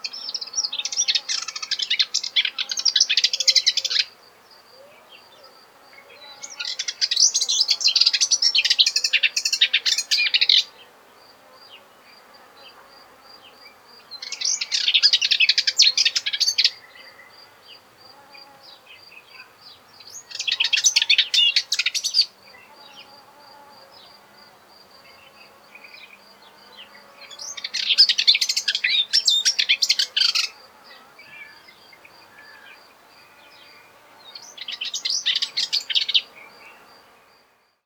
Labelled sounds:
Eastern Subalpine Warbler (Curruca cantillans)